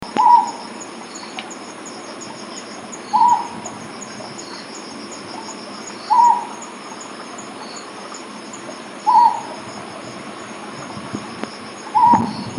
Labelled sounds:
Ryukyu Scops Owl (Otus elegans)
- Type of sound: song
- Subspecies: elegans
- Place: Ishigaki, Okinawa Prefecture, Japan
- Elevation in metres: 90
- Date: 2013-06-12 04:02
- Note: Response to playback. Oneof the same birds as on XC156345, XC156346